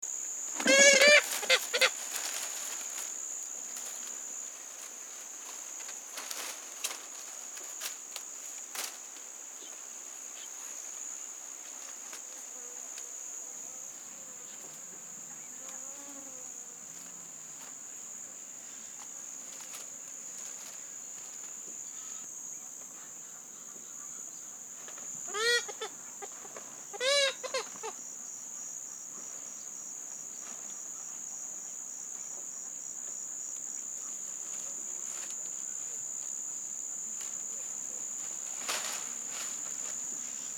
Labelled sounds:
African Swamphen (Porphyrio madagascariensis)
- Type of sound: call, flight call
- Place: Lake Manyara National Park, road loop to lake, Babati, Arusha, Tanzania
- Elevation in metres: 950
- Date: 2017-11-01 08:03
- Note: Two birds calling high in swamp vegetation